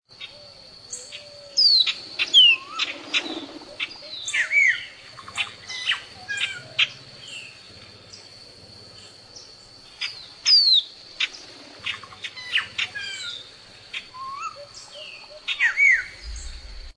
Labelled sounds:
Greyish Baywing (Agelaioides badius)
- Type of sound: alarm call, call
- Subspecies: badius
- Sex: female, male
- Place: Estancias Cuenca, Felipe Yofre, Mercedes, Corrientes, Argentina
- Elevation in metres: 70
- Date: 1998-05-13 18:30
- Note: A number of baywings (10-15) were already roosting in a bamboo patch near the house were I lived. A trio of Solitary caciques were also there. One or two baywings produced two high pitched aerial alarm calls (used against hawks and owls) and caused panic with most baywings flying away from the bamboo patch. The 3 caciques remained and there are cacique songs in the cut. The cacique songs include notes that may resemble pigmy owl calls. Or perhaps there was an unseen owl in the roost